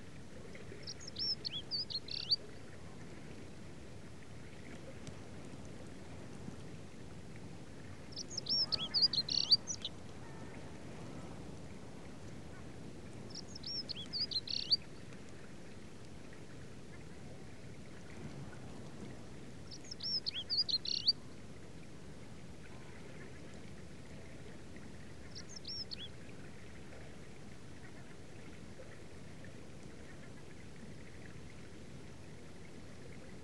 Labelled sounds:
Dunnock (Prunella modularis)
- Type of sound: song